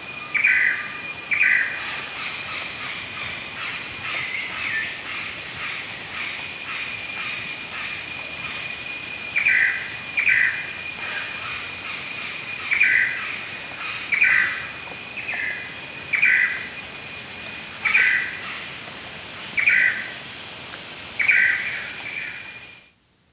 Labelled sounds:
Blue-backed Manakin (Chiroxiphia pareola)
- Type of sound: song